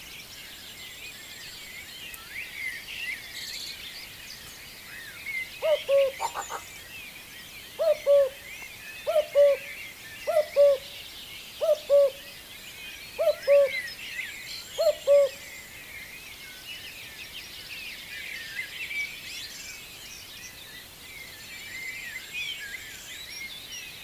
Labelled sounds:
Common Cuckoo (Cuculus canorus)
- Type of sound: dawn song, song
- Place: Pallars Sobirà (near Estac), Lérida, Cataluña, Spain
- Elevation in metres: 1200
- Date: 2023-06-11 06:00